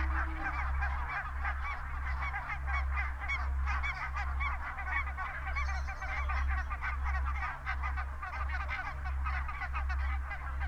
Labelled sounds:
Barnacle Goose (Branta leucopsis)